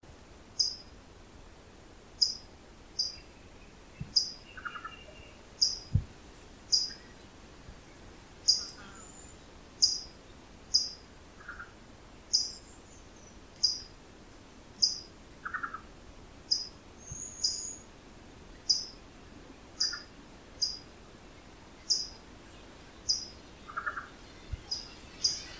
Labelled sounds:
Wedge-tailed Sabrewing (Pampa pampa)
- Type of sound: song
- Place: Km 18.4, Tulum-Coba Rd, Quintana Roo, Mexico
- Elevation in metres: 20
- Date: 2019-02-09 18:00